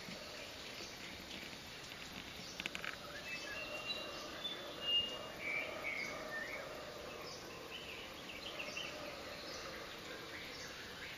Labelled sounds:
Brown-throated Wattle-eye (Platysteira cyanea)
- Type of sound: song